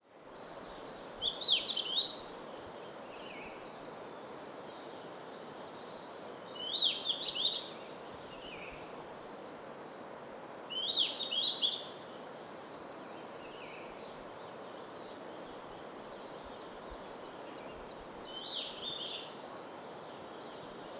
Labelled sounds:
White-browed Bush Robin (Tarsiger indicus)
- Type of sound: song
- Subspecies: formosanus
- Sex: male
- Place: Taiwan, Chiayi County, Taiwan Province
- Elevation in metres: 3200
- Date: 2019-06-21 05:05